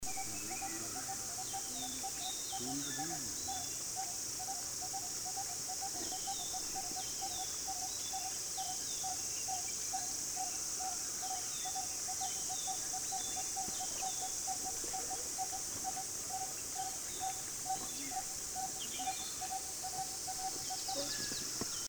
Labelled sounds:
Malabar Barbet (Psilopogon malabaricus)
- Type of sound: call
- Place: Sancordem VP (near Surla), North Goa, Goa, India
- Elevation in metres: 60
- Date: 2014-05-09 10:00